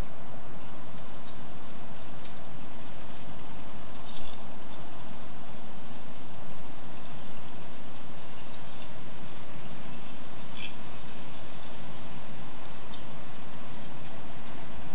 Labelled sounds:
Tawny Owl (Strix aluco)